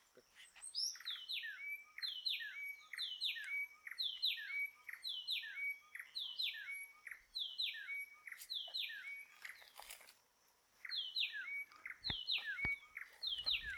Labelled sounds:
Moustached Wren (Pheugopedius genibarbis)
- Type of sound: song
- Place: Santa Teresa, Poconé, Mato Grosso, Brazil
- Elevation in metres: 110
- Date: 2019-10-03 08:00